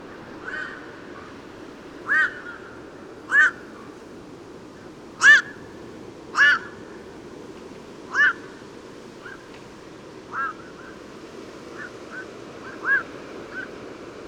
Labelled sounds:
Black-crowned Night Heron (Nycticorax nycticorax)
- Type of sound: call
- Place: Dongyin Lighthouse, Taiwan
- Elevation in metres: 70
- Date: 2020-04-13 19:00